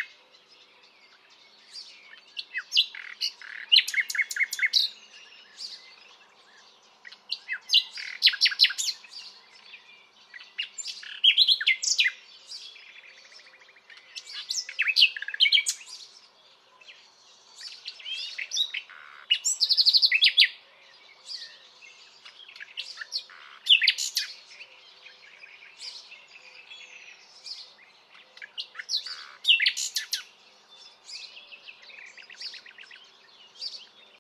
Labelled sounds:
Common Nightingale (Luscinia megarhynchos)
- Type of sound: song